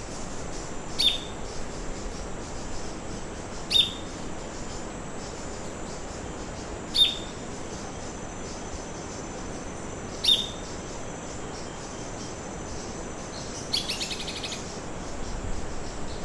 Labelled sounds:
Zeledon's Antbird (Percnostola zeledoni)
- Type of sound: call